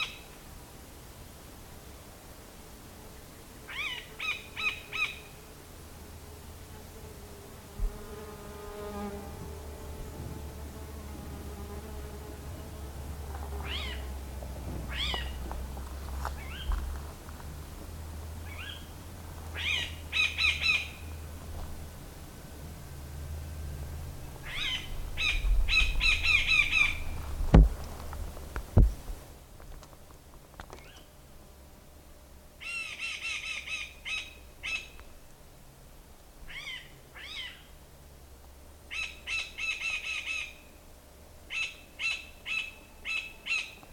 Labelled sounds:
Southern Mountain Cacique (Cacicus chrysonotus)